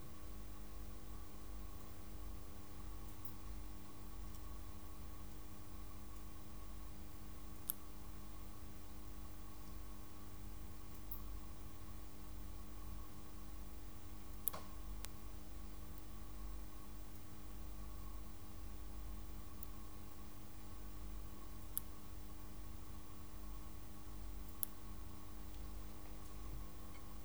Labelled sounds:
Stictophaula armata
- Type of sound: calling song
- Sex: male
- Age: adult
- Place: Chiang Mai, foothills of Doi Suthep, Huei Kaeo to Monthatarn Waterfall, Thailand
- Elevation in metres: 400
- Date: 1993-04-08
- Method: studio recording
- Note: Filename: star9310_125.wav; light: position-detection lamp; tape no.: KG1/1993; oder anderes Tier; Antwort von CH5277 (W violett rechts); Maennchen laesst sich von zweitem, nicht aufgenommenen Maennchen zu einigen Silben anregen; fliegt nach Weibchen-Antwort schnell und ges